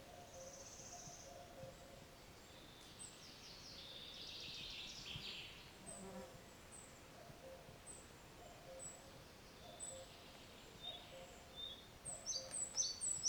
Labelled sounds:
Red-breasted Flycatcher (Ficedula parva)